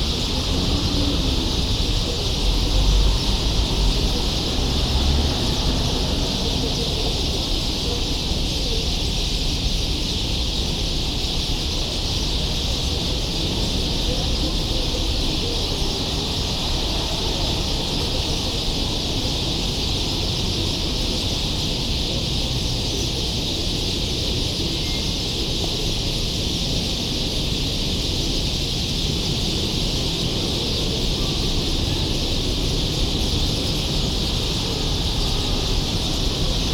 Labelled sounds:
House Sparrow (Passer domesticus)
- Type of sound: song